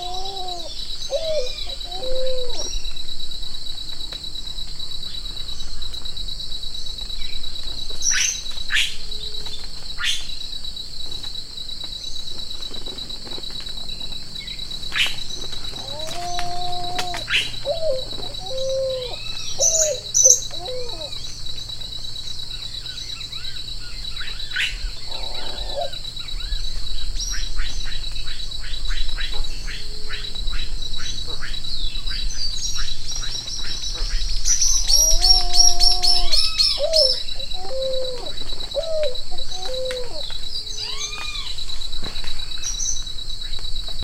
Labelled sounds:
Picazuro Pigeon (Patagioenas picazuro)
- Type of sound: song